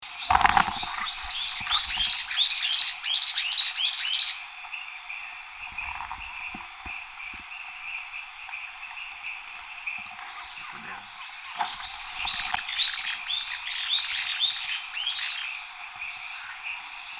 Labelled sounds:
Drab Water Tyrant (Ochthornis littoralis)
- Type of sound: song
- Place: Acre, Brazil
- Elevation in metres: 140
- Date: 2013-10-11 09:00